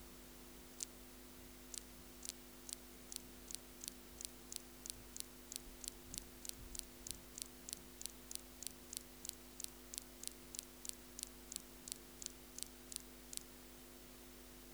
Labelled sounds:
Elegant Bright Bush-cricket (Poecilimon elegans)
- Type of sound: calling song
- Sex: male
- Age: adult
- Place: 200m E Noghera, Italy
- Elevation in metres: 340
- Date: 1995-07-16 01:15
- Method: studio recording
- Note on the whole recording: Calling song, specimen 2, 24,5°C